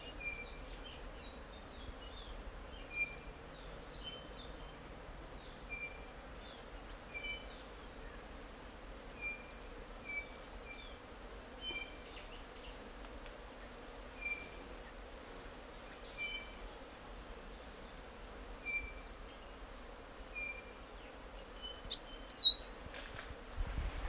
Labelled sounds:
Rote Leaf Warbler (Phylloscopus rotiensis)
- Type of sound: song